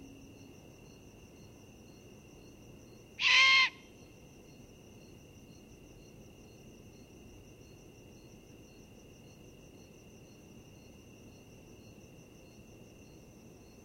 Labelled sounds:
Great Horned Owl (Bubo virginianus)
- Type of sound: begging call